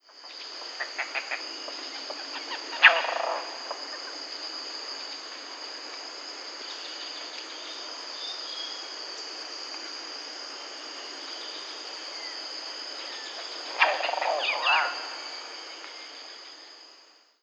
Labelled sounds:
Red-bearded Bee-eater (Nyctyornis amictus)
- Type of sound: call
- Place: Besitang, Kabupaten Langkat, Sumatera Utara, Indonesia
- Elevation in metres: 70
- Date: 2017-04-29 09:44
- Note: Recording modified with Audacity 2.2.0: - normalized (-1.0 dB) - high pass filter (300 Hz / rolloff 48 dB) - low pass filter (5000 Hz / rolloff 36 dB) - fade in /fade out